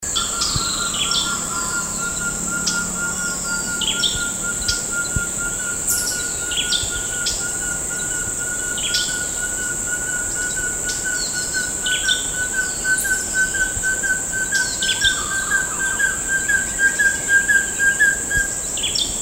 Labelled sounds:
Moustached Hawk-Cuckoo (Hierococcyx vagans)
- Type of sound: song
- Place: Kinabatangan Jungle Camp, Lower Kinabatangan River, Sabah, Borneo, Malaysia
- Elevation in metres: 50
- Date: 2009-08-07
- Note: After playback of alarm song